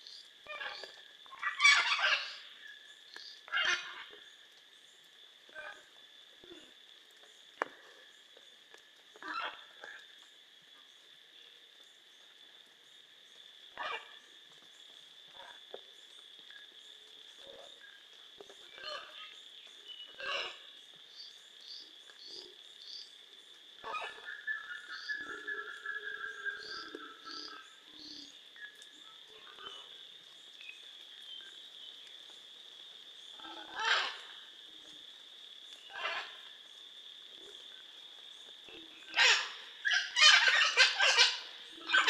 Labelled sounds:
Blue-and-yellow Macaw (Ara ararauna)
- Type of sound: call